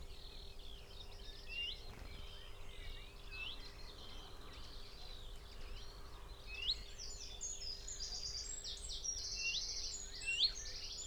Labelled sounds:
Willow Warbler (Phylloscopus trochilus)